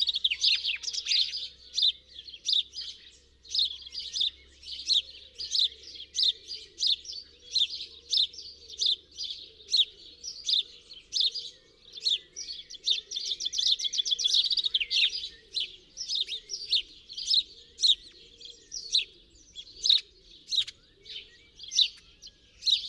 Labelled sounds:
House Sparrow (Passer domesticus)
- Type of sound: call